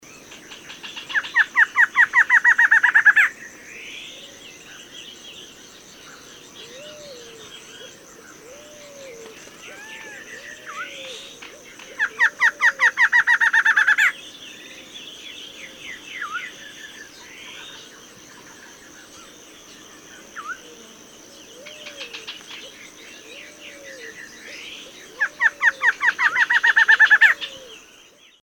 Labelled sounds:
Barred Antshrike (Thamnophilus doliatus)
- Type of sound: song
- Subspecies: radiatus
- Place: Pousada Araras, Pantanal, MT, Brazil
- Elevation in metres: 120
- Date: 2003-12-04 08:15
- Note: Seasonally flooded pasture and gallery forest